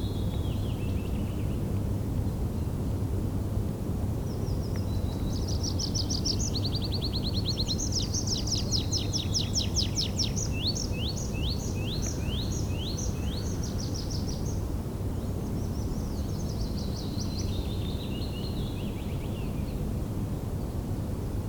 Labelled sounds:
Tree Pipit (Anthus trivialis)
- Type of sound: song